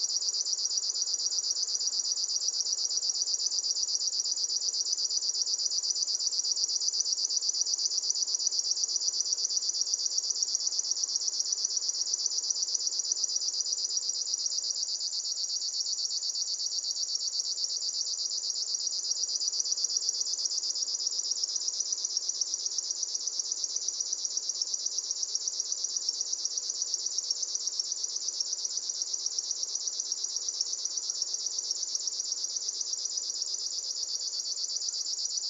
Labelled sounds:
River Warbler (Locustella fluviatilis)
- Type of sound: song